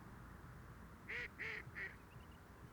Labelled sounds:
Mallard (Anas platyrhynchos)
- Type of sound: call
- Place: Gmina Rydzyna (near Dąbcze), leszczyński, wielkopolskie, Poland
- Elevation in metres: 90
- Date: 2019-08-17 21:40
- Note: Small water reservoir close to small city